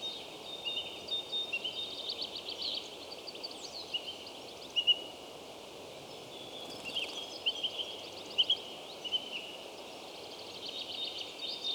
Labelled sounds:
Booted Eagle (Hieraaetus pennatus)